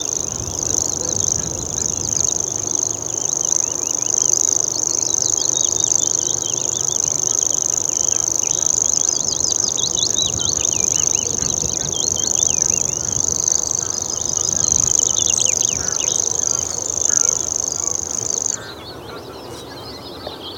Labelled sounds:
Common Grasshopper Warbler (Locustella naevia)
- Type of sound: song
- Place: Arrondissement Antwerpen (near Kalmthout), Antwerp, Flanders, Belgium
- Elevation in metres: 20
- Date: 2021-04-16 10:00